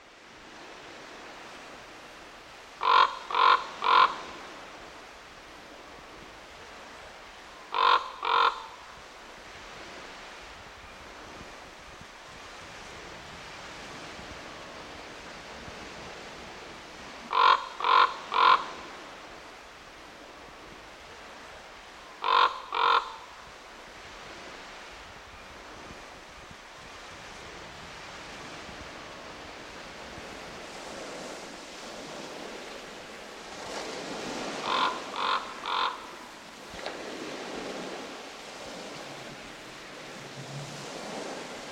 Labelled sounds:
Northern Raven (Corvus corax)
- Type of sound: call
- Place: Galiano Island, Capital, British Columbia, Canada
- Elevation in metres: 40
- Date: 1992-02-22 09:30